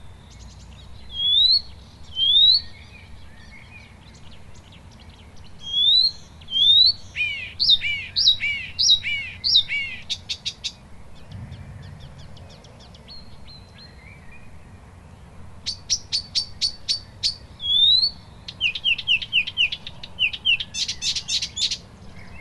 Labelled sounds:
Blyth's Reed Warbler (Acrocephalus dumetorum)
- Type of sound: song